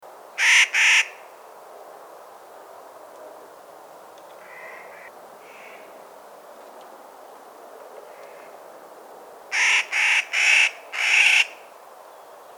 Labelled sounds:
Clark's Nutcracker (Nucifraga columbiana)
- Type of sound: call
- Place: Throop Peak Trail, Angeles National Forest, Los Angeles County, California, United States
- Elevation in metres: 2600
- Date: 2015-05-07 10:36